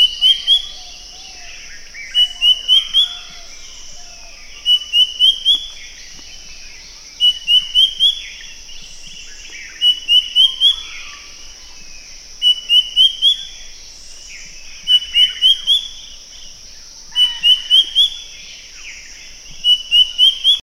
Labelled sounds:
Fork-tailed Drongo-Cuckoo (Surniculus dicruroides)
- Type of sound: song